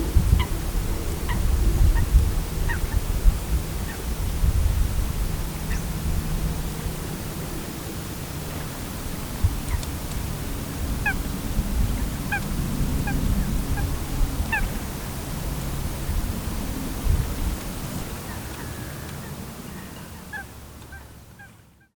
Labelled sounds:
Eurasian Coot (Fulica atra)
- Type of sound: call